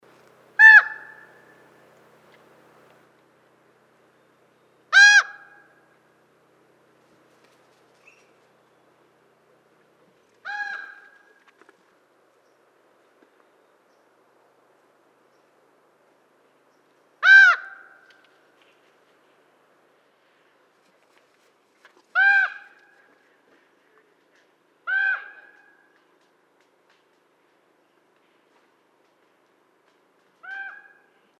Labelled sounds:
Northern Raven (Corvus corax)
- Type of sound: call
- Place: Jasper National Park (near Jasper), Division No. 15, Alberta, Canada
- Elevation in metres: 2000
- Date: 2014-06-10 18:58
- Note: near Columbia Icefields/Wilcox Creek area